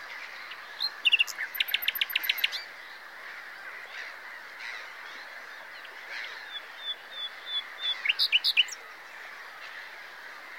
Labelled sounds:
Common Nightingale (Luscinia megarhynchos)
- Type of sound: song